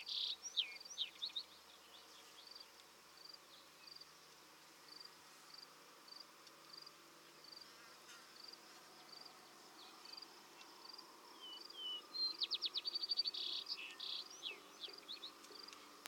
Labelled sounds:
Vesper Sparrow (Pooecetes gramineus)
- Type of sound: song